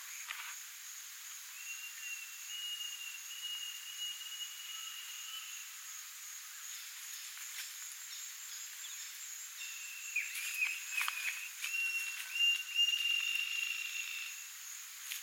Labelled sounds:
Yellow-billed Jacamar (Galbula albirostris)
- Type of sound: song
- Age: adult
- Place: Potaro-Siparuni, Guyana
- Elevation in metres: 70
- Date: 2020-01-22 08:55
- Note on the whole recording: Single individual perched about 7 meters high in tree